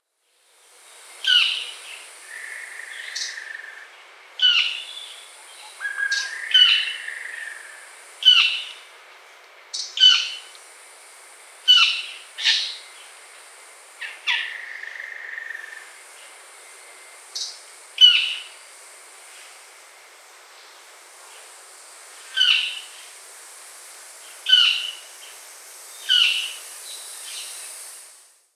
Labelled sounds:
Metallic Starling (Aplonis metallica)
- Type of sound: call
- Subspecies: metallica
- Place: Cow Bay, Douglas Shire, Queensland, Australia
- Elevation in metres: 50
- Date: 2017-01-17 09:00